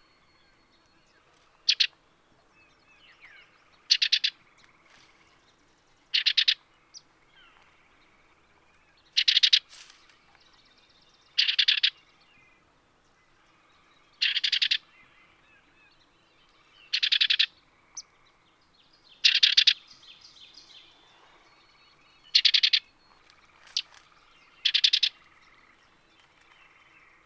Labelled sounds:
Sedge Wren (Cistothorus stellaris)
- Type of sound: call